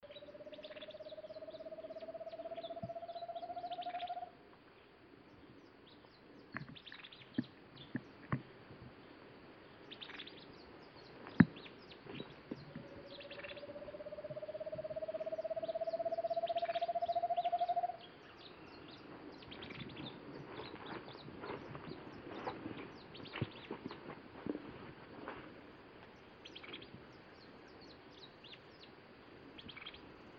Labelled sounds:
Undulated Antpitta (Grallaria squamigera)
- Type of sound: song
- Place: Huánuco: Bosque Unchog, Peru
- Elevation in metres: 3600
- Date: 2015-06-11 08:00